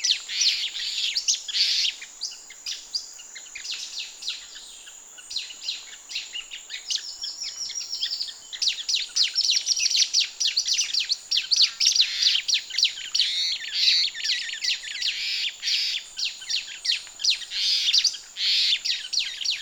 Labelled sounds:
Dot-winged Antwren (Microrhopias quixensis)
- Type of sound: call